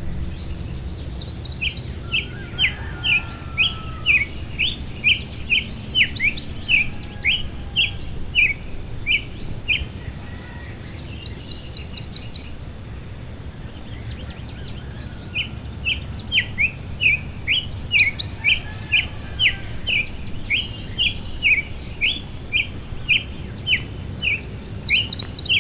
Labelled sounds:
Slate-throated Whitestart (Myioborus miniatus)
- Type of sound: song